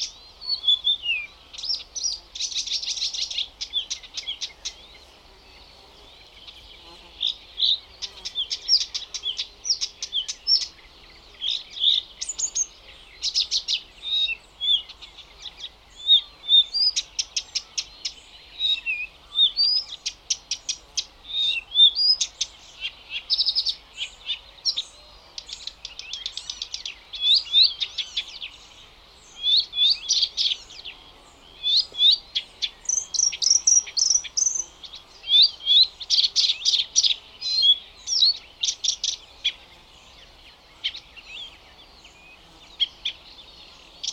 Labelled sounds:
Blyth's Reed Warbler (Acrocephalus dumetorum)
- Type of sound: song